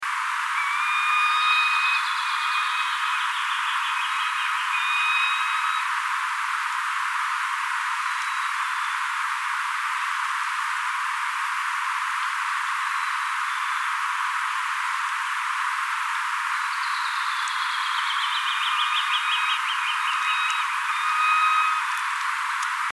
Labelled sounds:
Peregrine Falcon (Falco peregrinus)
- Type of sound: call
- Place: Dolores Canyon, Dolores County, Colorado, United States
- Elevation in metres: 2100
- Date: 2007-04-15 07:10
- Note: from a pair of birds calling near a probable nesting site. Heavy water noise in the background